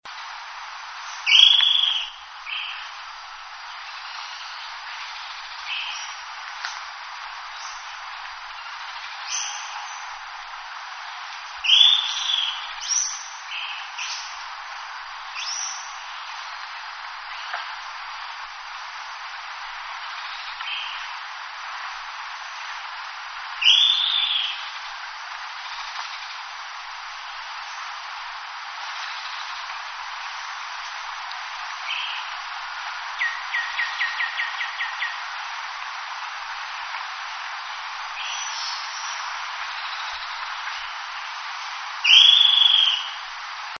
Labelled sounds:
Short-crested Flycatcher (Myiarchus ferox)
- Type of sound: song
- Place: Ubajara, Ceara, Brazil
- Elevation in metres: 850
- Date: 2013-05-14 06:00